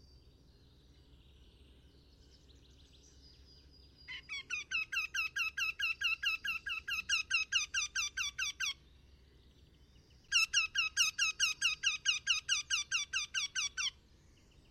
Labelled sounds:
Eurasian Wryneck (Jynx torquilla)
- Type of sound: song